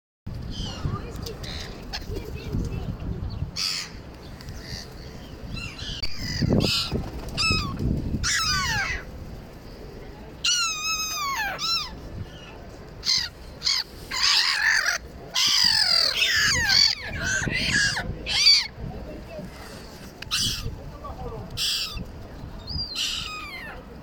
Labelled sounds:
Black-headed Gull (Chroicocephalus ridibundus)
- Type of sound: call, flight call
- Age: adult, juvenile
- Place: Hamburg, Hamburg, Germany
- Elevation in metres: 0
- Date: 2023-02-22 13:00